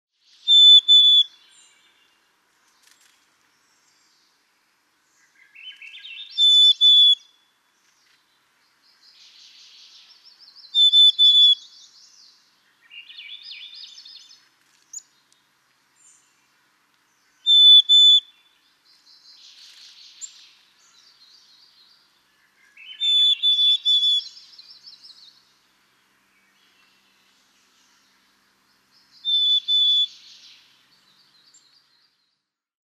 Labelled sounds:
Black-capped Chickadee (Poecile atricapillus)
- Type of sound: song
- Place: Creamers Field, Fairbanks, Fairbanks North Star, Alaska, United States
- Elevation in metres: 140
- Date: 2016-06-09 09:30